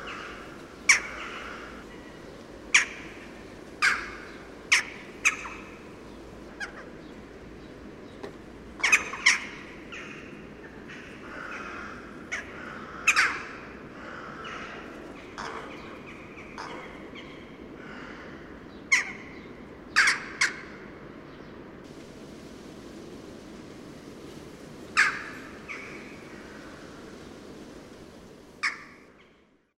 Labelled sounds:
Western Jackdaw (Coloeus monedula)
- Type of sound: call